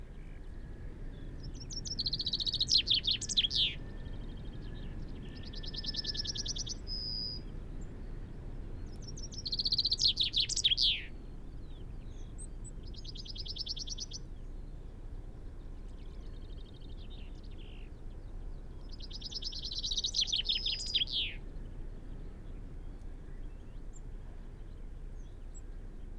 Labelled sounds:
Common Chaffinch (Fringilla coelebs)
- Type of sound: song
- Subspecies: coelebs
- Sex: male
- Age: adult
- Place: Ryedale District (near West Heslerton), North Yorkshire, England, United Kingdom
- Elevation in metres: 140
- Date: 2021-04-08 07:14